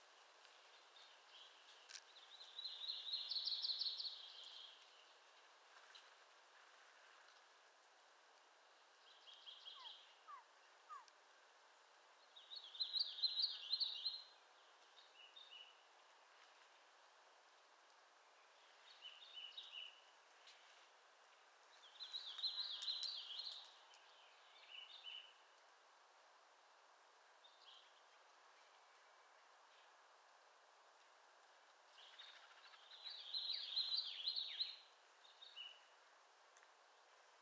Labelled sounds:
Mountain Trogon (Trogon mexicanus)